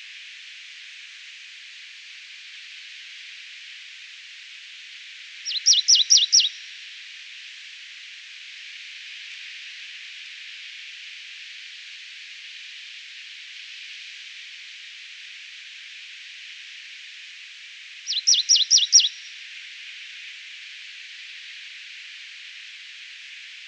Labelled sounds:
Dusky Warbler (Phylloscopus fuscatus)
- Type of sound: song